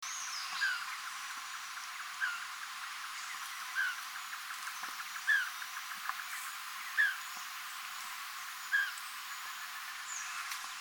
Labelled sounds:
Olivaceous Elaenia (Elaenia mesoleuca)
- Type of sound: call
- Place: Sucupira - Santa Cruz Cabrália, Bahia, Brazil
- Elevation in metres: 80
- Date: 2017-05-14 07:00
- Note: FCF2106 - Fonoteca Casa da Floresta